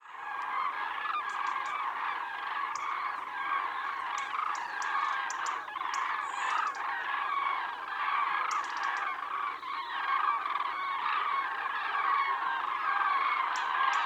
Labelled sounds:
Common Crane (Grus grus)
- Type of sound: call
- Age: adult, juvenile
- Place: Pape, Rucavas pagasts, Latvia
- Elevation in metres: 0
- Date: 2005-10-13 18:49